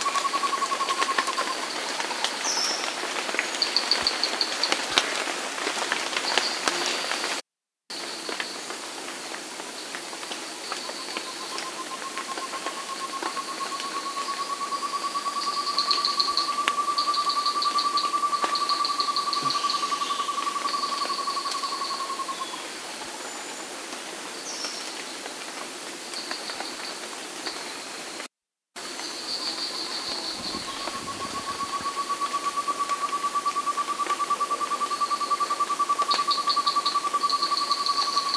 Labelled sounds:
Short-tailed Antthrush (Chamaeza campanisona)
- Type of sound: song